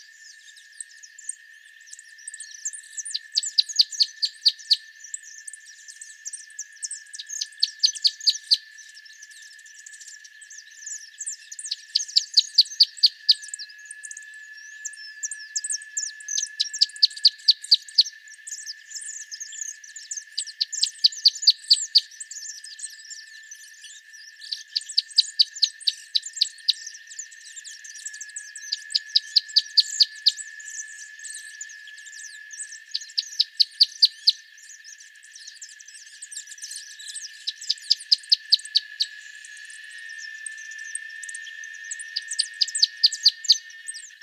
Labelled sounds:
Bolivian Earthcreeper (Tarphonomus harterti)